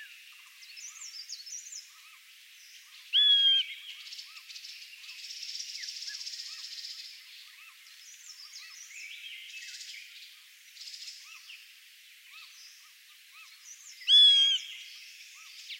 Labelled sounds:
Lesser Yellownape (Picus chlorolophus)
- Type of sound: call